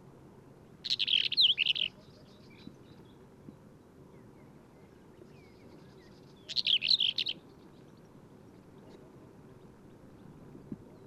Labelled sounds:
Western Black-eared Wheatear (Oenanthe hispanica)
- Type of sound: song